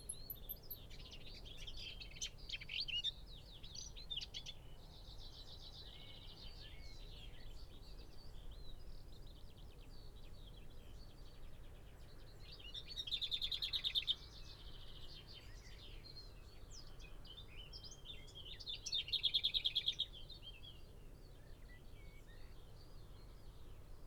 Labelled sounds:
Lesser Whitethroat (Curruca curruca)